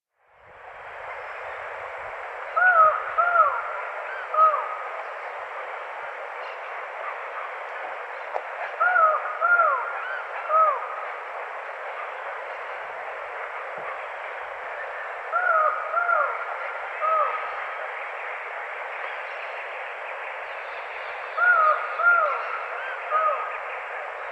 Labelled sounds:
Buckley's Forest Falcon (Micrastur buckleyi)
- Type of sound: song
- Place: Cocha Camungo, Madre de Dios, Peru
- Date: 2009-07-25 10:00
- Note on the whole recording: ID certainty 100%. (Archiv. tape 544 side A track 110 seq. A)